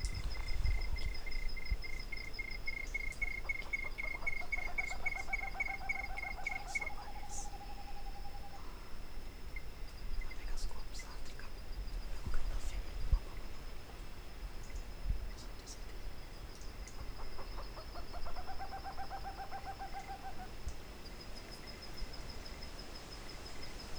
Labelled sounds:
Black-capped Screech Owl (Megascops atricapilla)
- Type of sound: duet